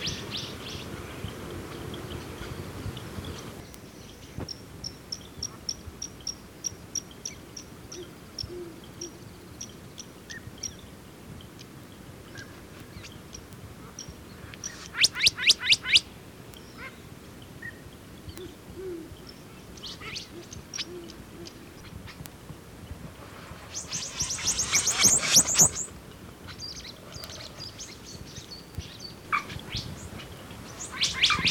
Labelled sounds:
Tit-like Dacnis (Xenodacnis parina)
- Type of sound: song